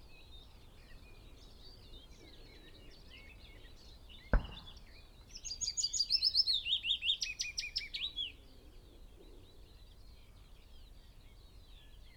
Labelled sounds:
Willow Warbler (Phylloscopus trochilus)
- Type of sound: song